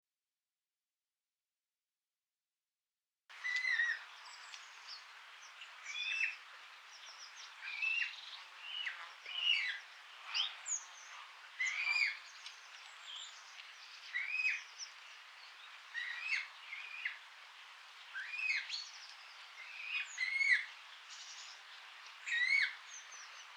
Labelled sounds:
Eurasian Coot (Fulica atra)
- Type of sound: call
- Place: Egelsee S, near Hofstetten, Landsberg, Oberbayern, Bayern, Germany
- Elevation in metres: 650
- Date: 2016-08-15 09:01